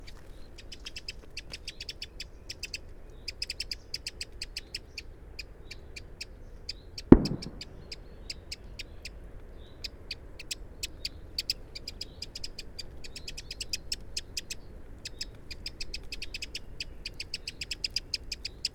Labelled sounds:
Eurasian Wren (Troglodytes troglodytes)
- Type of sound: call
- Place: Ryedale District (near West Lutton), North Yorkshire, England, United Kingdom
- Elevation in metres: 110
- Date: 2015-03-30 06:34
- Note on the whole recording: Wren call ... not filtered ... parabolic ... loud bird scarer early on